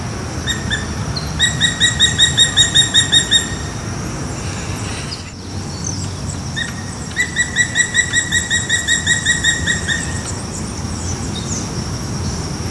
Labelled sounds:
Spot-breasted Woodpecker (Colaptes punctigula)
- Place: Pereira, Pereira, Risaralda, Colombia
- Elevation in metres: 1500
- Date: 2021-08-11 17:10